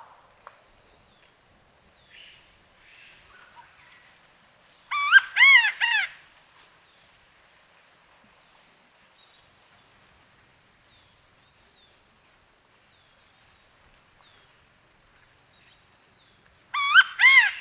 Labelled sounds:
Scaly-breasted Woodpecker (Celeus grammicus)
- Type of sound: call